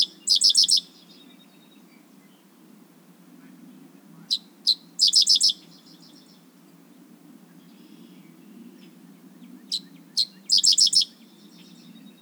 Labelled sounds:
Dickcissel (Spiza americana)
- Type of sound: song